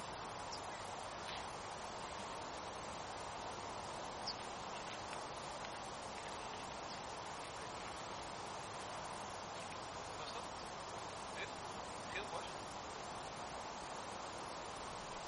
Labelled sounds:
Yellowhammer (Emberiza citrinella)
- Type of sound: flight call
- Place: Leusden, Leusden, Utrecht, Netherlands
- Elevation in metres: 10
- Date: 2021-02-10 09:55